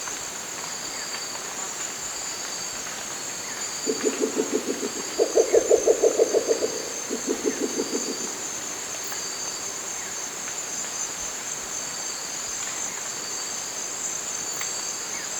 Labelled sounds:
Spectacled Owl (Pulsatrix perspicillata)